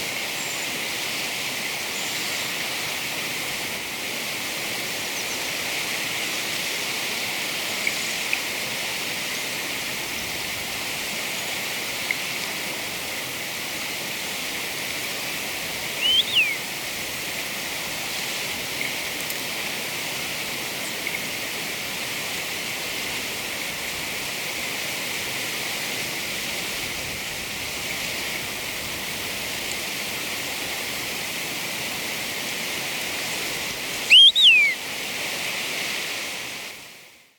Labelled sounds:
Black-billed Shrike-Tyrant (Agriornis montanus)
- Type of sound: song